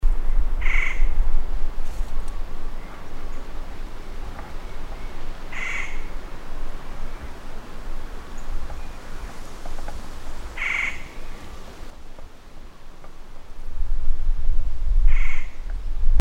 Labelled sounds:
Spotted Nutcracker (Nucifraga caryocatactes)
- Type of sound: call
- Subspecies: macella
- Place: Eaglenest Wildlife Sanctuary, Arunachal Pradesh, India
- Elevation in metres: 2600
- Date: 2011-04-22 11:30